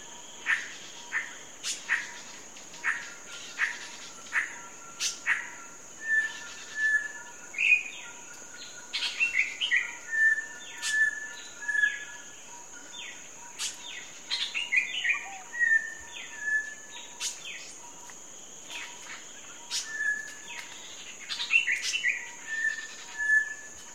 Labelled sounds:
Shining Drongo (Dicrurus atripennis)
- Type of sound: song